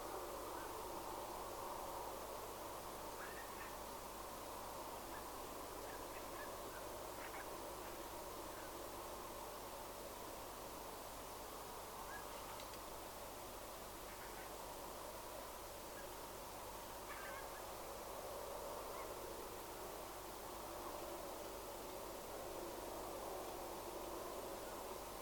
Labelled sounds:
Eurasian Curlew (Numenius arquata)
- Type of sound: nocturnal flight call